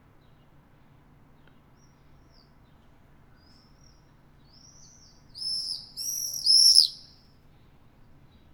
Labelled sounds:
Common Swift (Apus apus)
- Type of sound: call
- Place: Berlin, Germany
- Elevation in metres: 40
- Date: 2020-07-20 10:30